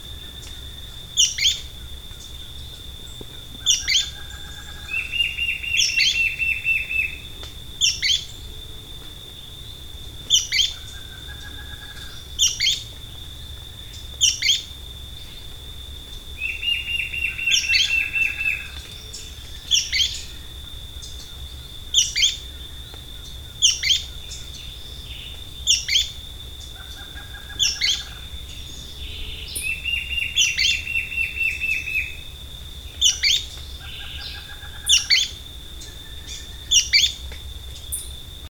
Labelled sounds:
Sooty-fronted Spinetail (Synallaxis frontalis)
- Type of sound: song